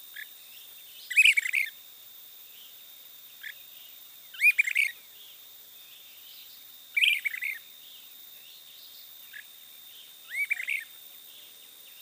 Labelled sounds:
Brown-crested Flycatcher (Myiarchus tyrannulus)
- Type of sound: dawn song